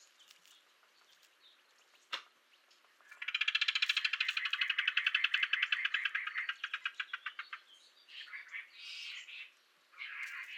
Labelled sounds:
Curve-billed Thrasher (Toxostoma curvirostre)